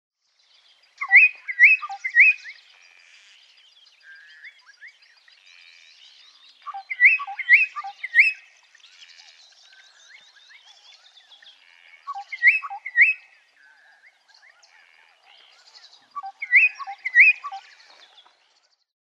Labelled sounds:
Slate-colored Boubou (Laniarius funebris)
- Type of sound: song
- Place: South of Yabello, Ethiopia
- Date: 2015-12-15 8:30